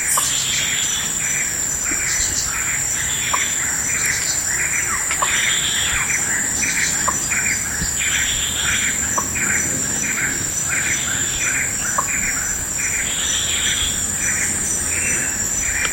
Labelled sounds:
Chestnut-breasted Malkoha (Phaenicophaeus curvirostris)
- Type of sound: call